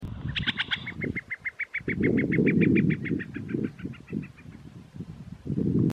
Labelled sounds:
Jameson's Snipe (Gallinago jamesoni)
- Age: adult
- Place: Antenas de Papallacta, Quijos, Napo, Ecuador
- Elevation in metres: 4400
- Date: 2017-05-13 14:10